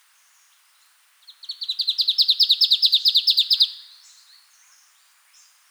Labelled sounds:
Hume's Treecreeper (Certhia manipurensis)
- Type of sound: song
- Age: adult
- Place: Pong Nam Ron, Fang District, Chiang Mai, Thailand
- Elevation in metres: 1700
- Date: 2024-01-23 13:51